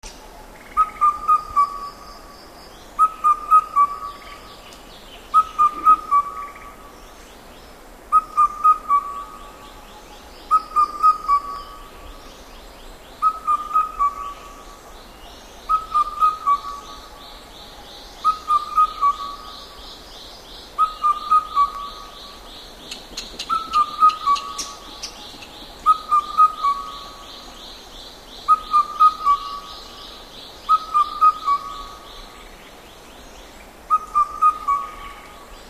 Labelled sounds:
Indian Cuckoo (Cuculus micropterus)
- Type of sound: song
- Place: Ban Bang Thieo, Khao Nor Chuchi, Krabi, Thailand
- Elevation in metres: 80
- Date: 2002-04-14